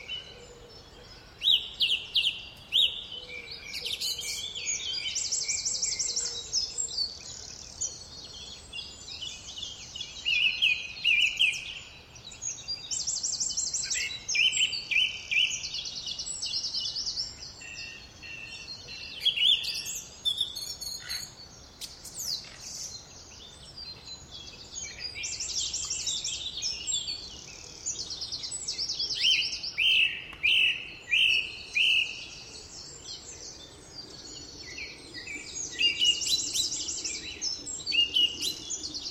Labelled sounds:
Song Thrush (Turdus philomelos)
- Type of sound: song